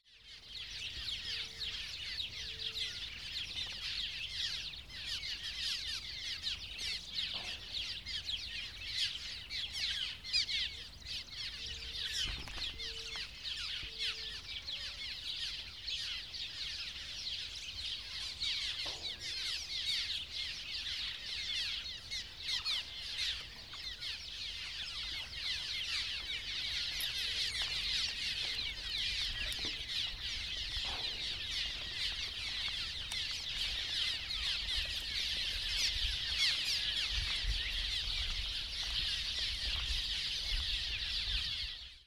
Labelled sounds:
American Cliff Swallow (Petrochelidon pyrrhonota)
- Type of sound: call, song
- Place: SR 144 near Weldona, Morgan County, Colorado, United States
- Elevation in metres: 1300
- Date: 2016-06-02 09:22
- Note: Large flock of about 75 birds were nesting, feeding, and searching for food. I was standing on the bridge that they were nesting under. You can hear the bridge pop as it warmed up